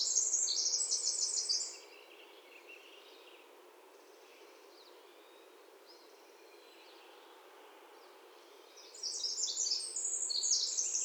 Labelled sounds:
Pacific Wren (Troglodytes pacificus)
- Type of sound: song
- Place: Pacific Spirit Regional Park, British Columbia, Canada
- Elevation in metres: 100
- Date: 2019-03-09 05:30
- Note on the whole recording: Applied high pass filter (1000 Hz/6dB & 400 Hz/36dB)